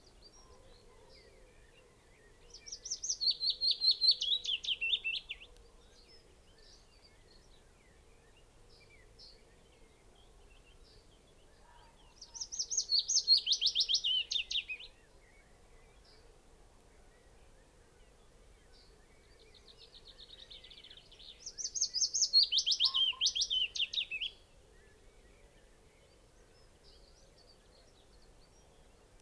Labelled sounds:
Willow Warbler (Phylloscopus trochilus)
- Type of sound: song
- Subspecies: trochilus
- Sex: male
- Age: adult
- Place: Ryedale District, (near West Lutton), North Yorkshire, England, United Kingdom
- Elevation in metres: 100
- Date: 2021-05-02 06:03
- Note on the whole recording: Willow warbler song ... dpa 4060s clipped to bag to Zoom H5 ... unattended extended unedited recording ... background noise ... footfall ... voices